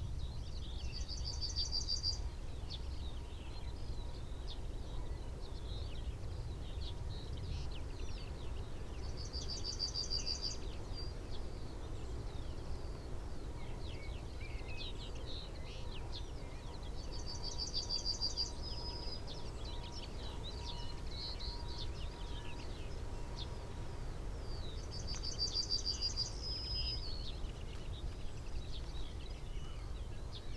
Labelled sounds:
Common Chiffchaff (Phylloscopus collybita)